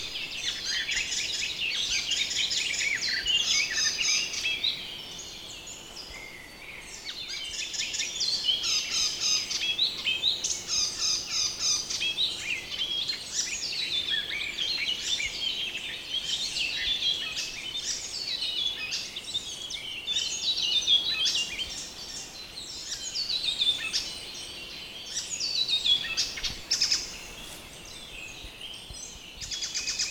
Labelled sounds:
Icterine Warbler (Hippolais icterina)
- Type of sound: song
- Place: Gmina Leszno (near Zaborówek), warszawski zachodni, mazowieckie, Poland
- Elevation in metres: 90
- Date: 2017-05-20 08:00